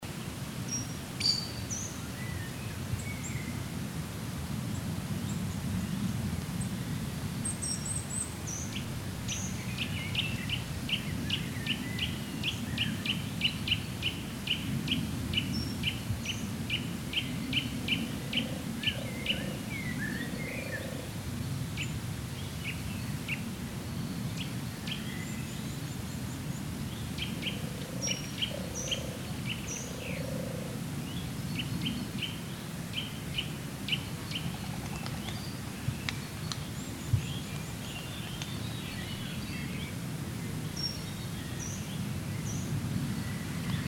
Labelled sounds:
Eurasian Nuthatch (Sitta europaea)
- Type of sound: call
- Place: La Grande Bougreliére, Pays de la Loire, France
- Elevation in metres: 100
- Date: 2010-07-15 08:35